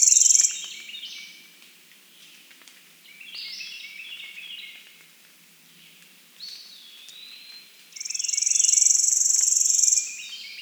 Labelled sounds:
Worm-eating Warbler (Helmitheros vermivorum)
- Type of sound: song